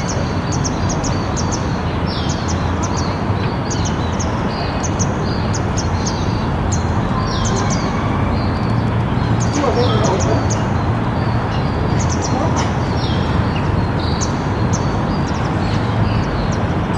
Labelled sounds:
Grey Wagtail (Motacilla cinerea)
- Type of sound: call